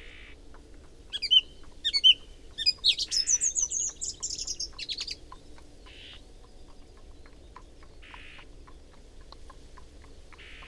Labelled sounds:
Song Thrush (Turdus philomelos)
- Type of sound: song